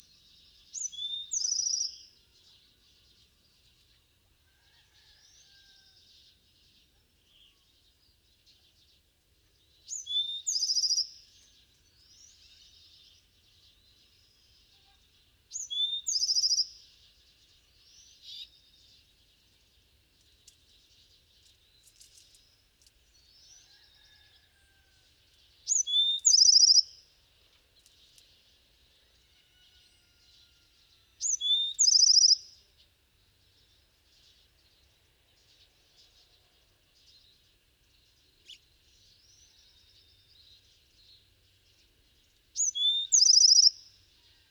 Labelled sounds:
Bewick's Wren (Thryomanes bewickii)
- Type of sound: song
- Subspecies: mexicanus
- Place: Iztapalapa (near Ciudad de México), Ciudad de México, Mexico
- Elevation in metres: 2200
- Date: 2022-01-14 07:30